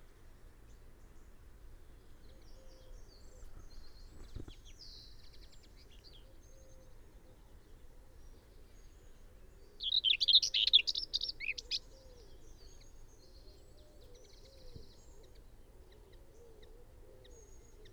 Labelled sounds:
Common Whitethroat (Curruca communis)
- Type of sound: song